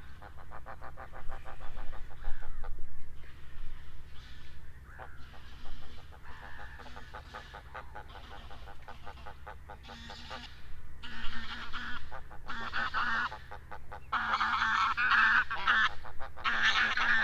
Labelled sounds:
Greylag Goose (Anser anser)